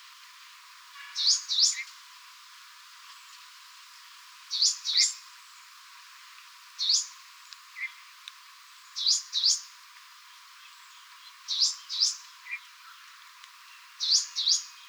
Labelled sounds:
Purple Sunbird (Cinnyris asiaticus)